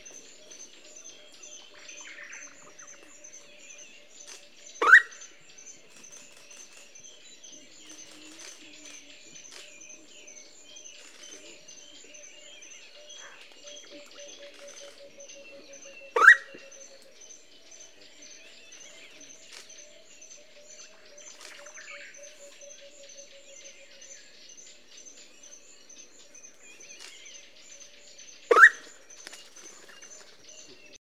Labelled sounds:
African Pitta (Pitta angolensis)